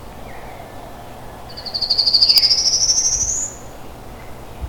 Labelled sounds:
Prairie Warbler (Setophaga discolor)
- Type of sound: song
- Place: Michigan, Pinckney SRA, United States
- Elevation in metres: 285
- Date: 2007-06-07
- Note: Isolated song from XC#17085